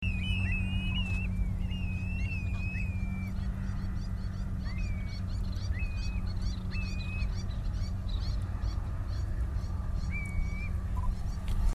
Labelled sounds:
Grey Plover (Pluvialis squatarola)
- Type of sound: call
- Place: PN Ria Formosa--salinas do Ramalhete (near Faro), Faro, Faro, Portugal
- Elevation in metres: 0
- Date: 2018-08-27 18:46